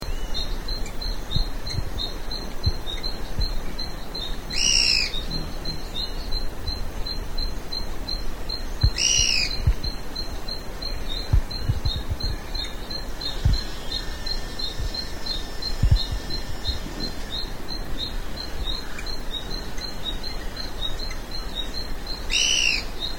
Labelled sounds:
Yungas Tody-Tyrant (Hemitriccus spodiops)
- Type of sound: call
- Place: Old rd Cochabamba - V. Tunari, Camp 5; Carrasco NP, Cochabamba, Bolivia
- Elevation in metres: 700
- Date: 1996-09-07 9:00
- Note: At 800 m